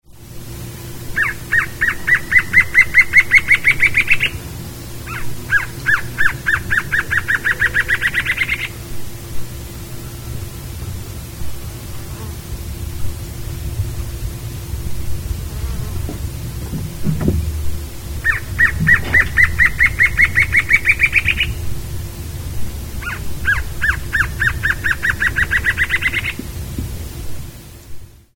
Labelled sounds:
Black-crested Antshrike (Sakesphorus canadensis)
- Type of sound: song
- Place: Ilha Anavilhanas, west of Manaus, Brazil
- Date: 2007-08-10 16:00
- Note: Male and female; response to playback